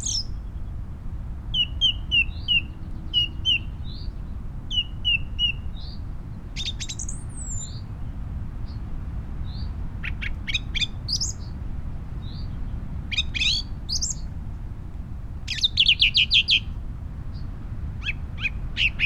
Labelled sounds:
Song Thrush (Turdus philomelos)
- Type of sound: song